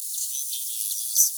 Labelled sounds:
Carmelite Sunbird (Chalcomitra fuliginosa)
- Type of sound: call
- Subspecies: aurea
- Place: Lekki, Lagos, Nigeria
- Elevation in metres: 10
- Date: 2018-02-03 16:00
- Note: 4 soft calls at around 6 kHz, heavily filtered to remove talking at same time. Recorded from the canopy walk at Lagos Conservation Centre. At the time of recording also Reichenbach's Sunbird was present and several female-coloured sunbirds probably of both these species, and it was unclear exactly which bird's call was recorded. But the call of Carmelite Sunbirds seem to be lower pitched and softer, less piercing. Hence ID of this call as this species very likely